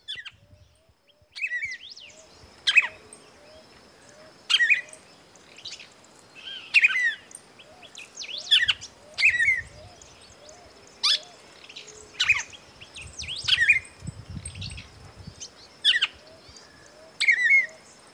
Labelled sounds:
Red-crested Cardinal (Paroaria coronata)
- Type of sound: song
- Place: Laguna Capitán, Hoffnungsau, Teniente Primero Manuel Irala Fernández, Presidente Hayes, Paraguay
- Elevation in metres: 120
- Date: 2014-09-18 08:30